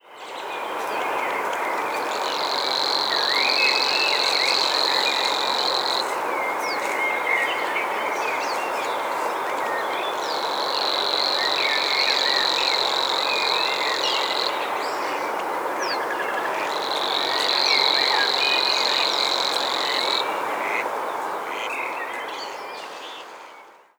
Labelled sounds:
Savi's Warbler (Locustella luscinioides)
- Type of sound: song
- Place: Vartiokylänlahti, Helsinki, Uusimaa, Finland
- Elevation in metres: 0
- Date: 2023-04-25 21:12
- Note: Same bird as XC796057